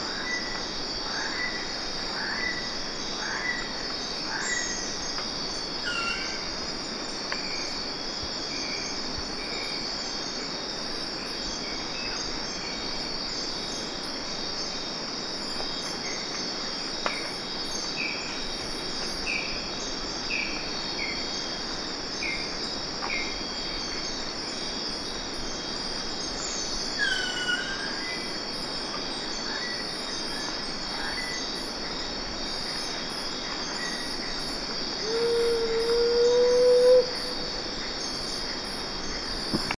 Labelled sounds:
Fearful Owl (Asio solomonensis)